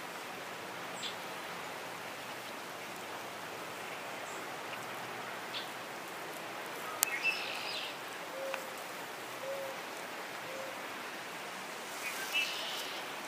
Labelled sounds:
Mourning Dove (Zenaida macroura)
- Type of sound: call